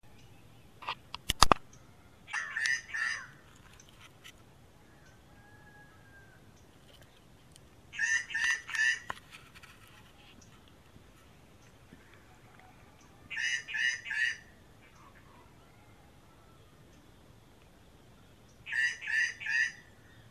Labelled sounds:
White-bellied Treepie (Dendrocitta leucogastra)
- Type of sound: call
- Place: Colem VP (near Kuveshi), Uttara Kannada, Karnataka, India
- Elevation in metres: 600
- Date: 2016-11-06 07:30
- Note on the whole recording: Bird was inside thick shrub made for rice paddy fields and calling